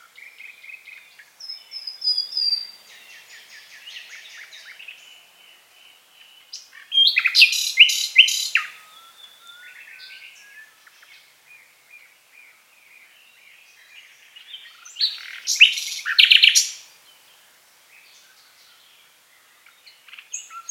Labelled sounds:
Common Nightingale (Luscinia megarhynchos)
- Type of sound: song